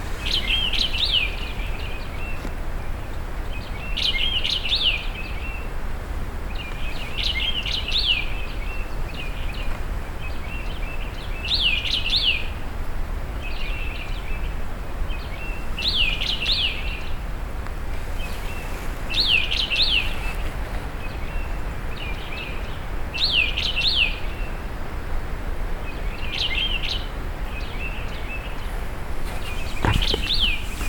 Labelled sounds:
Brown Bullfinch (Pyrrhula nipalensis)
- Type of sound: call
- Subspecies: ricketti
- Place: Longcanggou, Yingjing, Sichuan, China
- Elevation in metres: 1400
- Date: 2017-04-21 18:30
- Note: A flock of birds perching on top of a few conifers, there are different sound recordings of the same flock